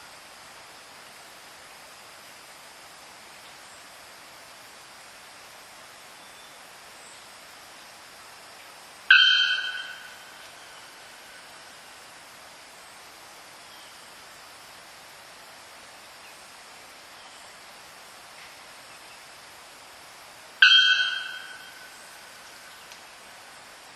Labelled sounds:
Bare-throated Bellbird (Procnias nudicollis)
- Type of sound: song